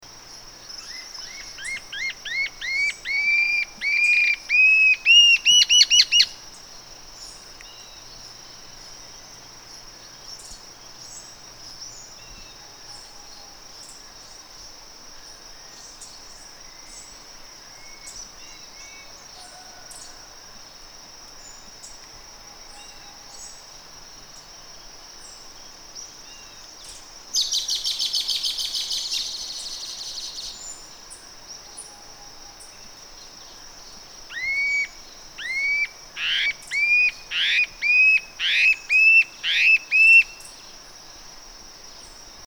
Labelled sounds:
Purplish Jacamar (Galbula chalcothorax)
- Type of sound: song
- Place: Cabañas Yankuam, Zamora-Chinchipe, Ecuador
- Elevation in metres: 890
- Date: 2011-08-13 17:50